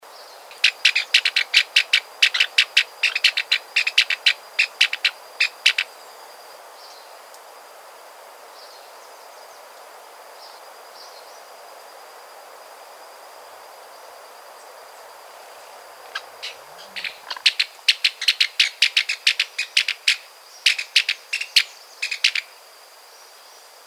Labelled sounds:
Rufous-crowned Tody-Flycatcher (Poecilotriccus ruficeps)
- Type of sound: call
- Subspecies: rufigenis
- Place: Tandayapa Valley, Pichincha, Ecuador
- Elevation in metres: 2000
- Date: 2001-02-12 11:00
- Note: Calls from a pair